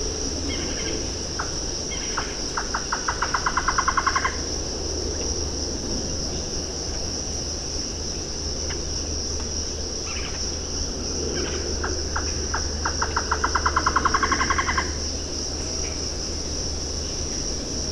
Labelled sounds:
Black-headed Trogon (Trogon melanocephalus)
- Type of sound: song